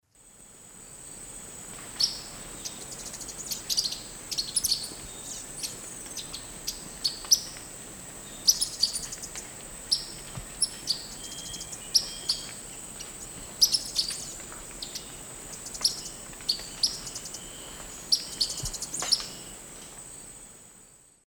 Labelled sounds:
Snowy-throated Kingbird (Tyrannus niveigularis)
- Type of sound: call
- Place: Esmeraldas: Playa de Oro, village and vicinity, Río Santiago, Ecuador
- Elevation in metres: 70
- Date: 1997-08-16
- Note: Moore et al. 2013: Bird Sounds of Ecuador DVD 2 birds in territorial dispute on wintering grounds